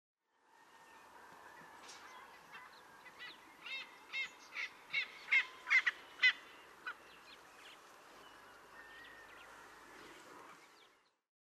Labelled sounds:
Erckel's Spurfowl (Pternistis erckelii)
- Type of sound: song
- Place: Portuguese bridge, Debre Libanos, Ethiopia
- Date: 2015-12-01 8:00